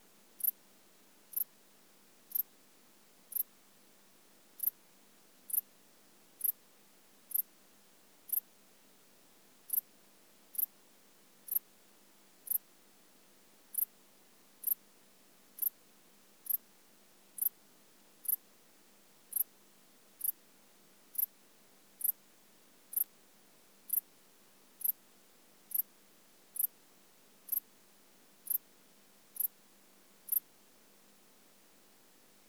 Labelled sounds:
Fischer's Bush-cricket (Pholidoptera fallax)
- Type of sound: calling song